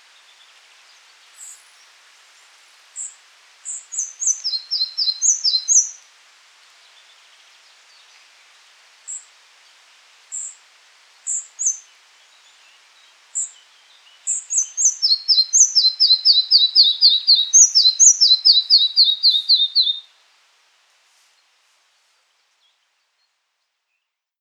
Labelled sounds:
Red-breasted Flycatcher (Ficedula parva)
- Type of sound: song